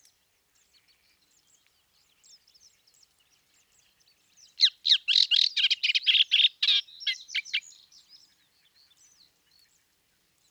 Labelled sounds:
Moustached Warbler (Acrocephalus melanopogon)
- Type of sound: song